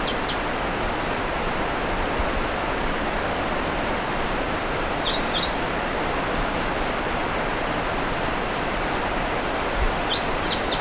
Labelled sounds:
Green-crowned Warbler (Phylloscopus burkii)
- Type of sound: song